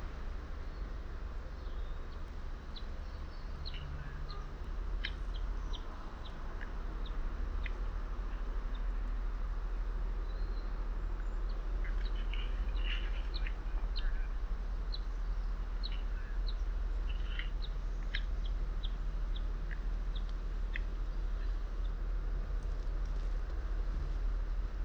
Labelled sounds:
Red Crossbill (Loxia curvirostra)
- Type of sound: flight call
- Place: Tacumshin Lake (East End), County Wexford, Ireland
- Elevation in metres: 0
- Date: 2023-01-29 08:30
- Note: Several typical chips